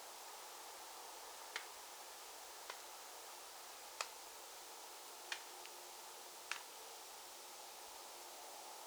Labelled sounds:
Long-eared Owl (Asio otus)
- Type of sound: song
- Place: Hov, Uppsala, Uppsala län, Sweden
- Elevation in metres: 30
- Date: 2024-03-09 18:58